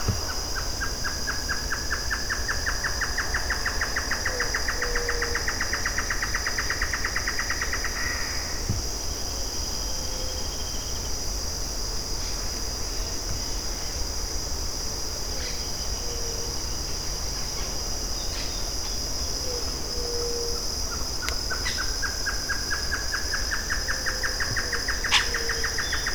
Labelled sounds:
Great Antshrike (Taraba major)
- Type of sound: song
- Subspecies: major
- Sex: male
- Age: adult
- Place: Victoria, Entre Ríos, Argentina
- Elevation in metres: 10
- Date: 2024-03-05 18:41
- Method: in the hand